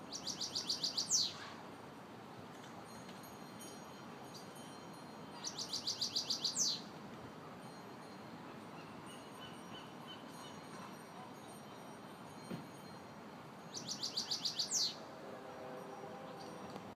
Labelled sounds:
Dark-eyed Junco (Junco hyemalis)
- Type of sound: song